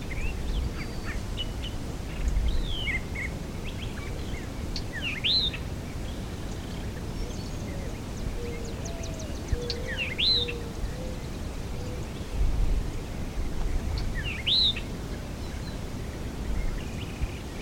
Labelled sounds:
White-eyed Vireo (Vireo griseus)
- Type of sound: song